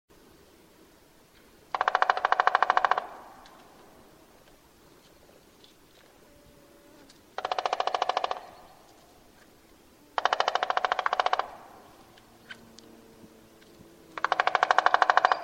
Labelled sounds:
Eurasian Three-toed Woodpecker (Picoides tridactylus)
- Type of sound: call, drumming, drumming and call
- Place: Tivedens National Park, Västergötland, Sweden
- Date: 2010-09-11 09:54